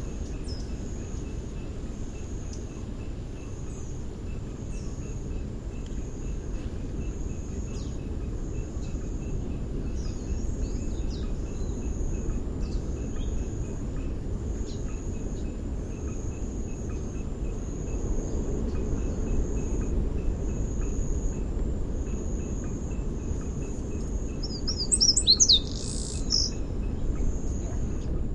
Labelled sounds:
Ruddy-breasted Seedeater (Sporophila minuta)
- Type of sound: song